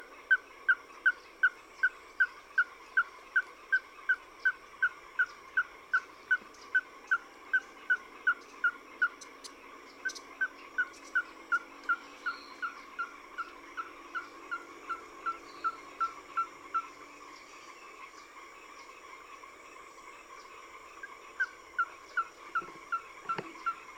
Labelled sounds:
Ferruginous Pygmy Owl (Glaucidium brasilianum)
- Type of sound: song
- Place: Ventanilla, Mazunte, Santa María Tonameca, Oaxaca, Mexico
- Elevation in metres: 60
- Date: 2021-01-11 07:30